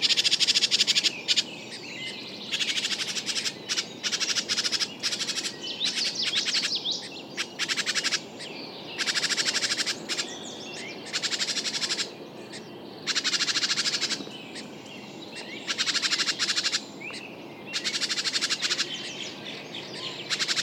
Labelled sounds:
House Wren (Troglodytes aedon)
- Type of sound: call